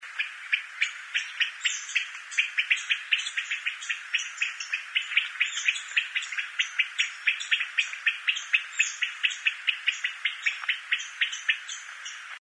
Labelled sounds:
Two-banded Warbler (Myiothlypis bivittata)
- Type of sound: call
- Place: Tariquia, El Cajón, Tarija, Bolivia
- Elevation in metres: 725
- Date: 2004-11-08 7:50